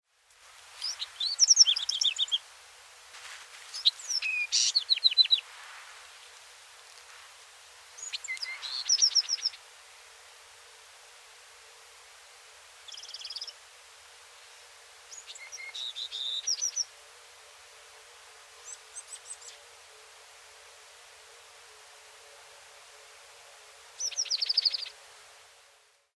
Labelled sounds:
Bewick's Wren (Thryomanes bewickii)
- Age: juvenile
- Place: Mount Diablo, Contra Costa County, CA, United States
- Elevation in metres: 1200
- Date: 2018-08-30 14:00
- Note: Juvenile singing sub-song from the middle of a small shrub, about 10 feet from me, just below the summit, at the NE corner. No other birds were observed at the time. Edited in Audacity to remove airplane sounds with high pass filter and notch filter